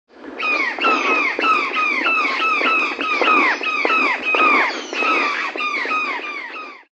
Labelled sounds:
Brown Jay (Psilorhinus morio)
- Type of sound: call
- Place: Nueva Becal, Campeche, Mexico